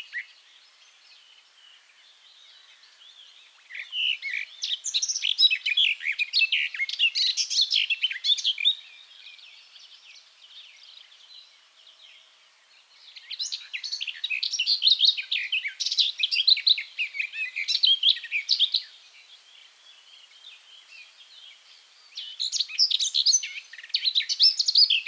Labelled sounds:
Garden Warbler (Sylvia borin)
- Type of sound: song